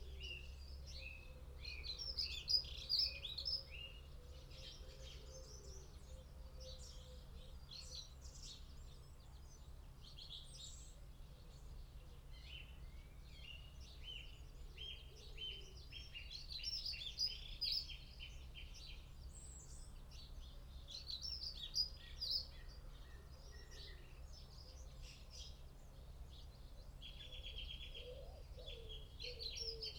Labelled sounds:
Dunnock (Prunella modularis)
- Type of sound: song
- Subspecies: occidentalis
- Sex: male
- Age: adult
- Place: Ryedale District (near Helperthorpe), North Yorkshire, England, United Kingdom
- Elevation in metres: 80
- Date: 2023-02-06 08:48